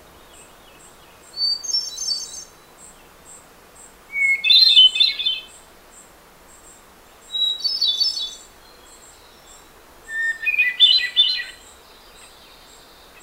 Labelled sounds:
Hermit Thrush (Catharus guttatus)
- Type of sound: song